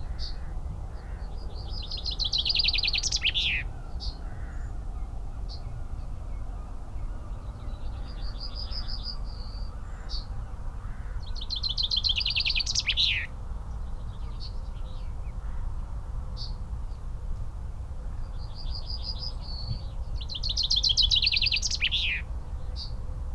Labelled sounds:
Common Chaffinch (Fringilla coelebs)
- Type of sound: song